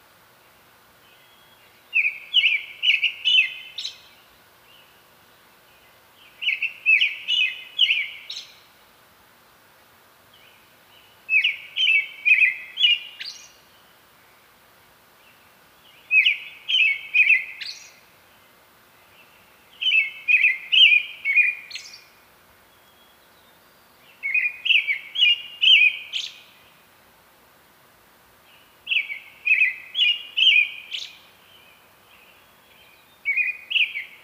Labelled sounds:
American Robin (Turdus migratorius)
- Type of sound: dawn song